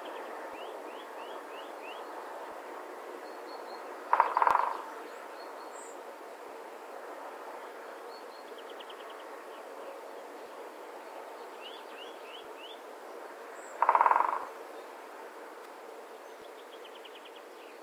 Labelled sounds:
Great Spotted Woodpecker (Dendrocopos major)